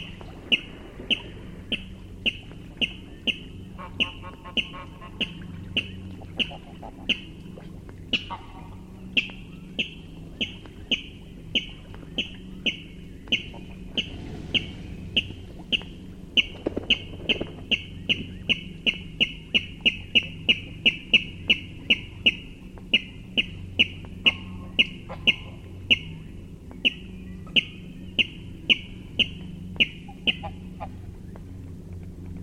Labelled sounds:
Water Rail (Rallus aquaticus)
- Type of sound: song